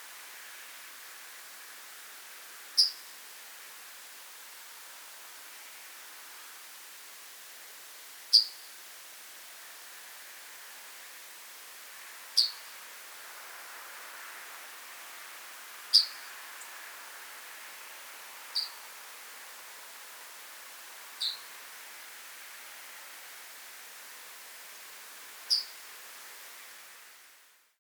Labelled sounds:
Yellowhammer (Emberiza citrinella)
- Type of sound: call